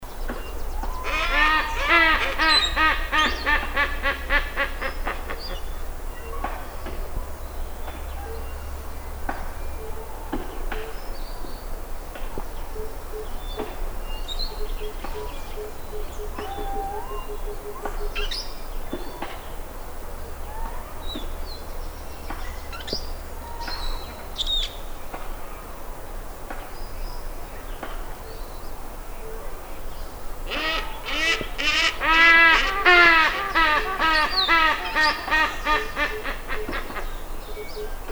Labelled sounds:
Silvery-cheeked Hornbill (Bycanistes brevis)
- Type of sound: song
- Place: Wondo Genet uplands, Ethiopia
- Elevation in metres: 2000
- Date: 2011-11-17 08:40